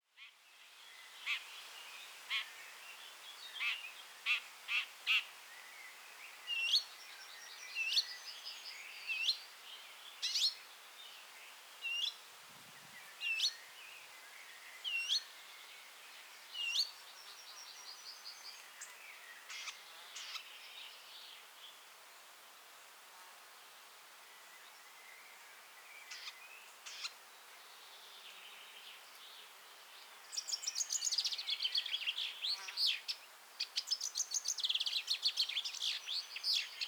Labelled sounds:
Red-backed Shrike (Lanius collurio)
- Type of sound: call, imitation, song
- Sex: male
- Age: adult
- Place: Gmina Kamienna Góra (near Janiszów), kamiennogórski, Dolnośląskie, Poland
- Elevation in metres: 480
- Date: 2021-06-03 11:30
- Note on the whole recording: The same bird as XC653921. Mountain meadows with trees and bushes, MKE 600, ZOOM H5. High pass filter 1000 Hz 12 dB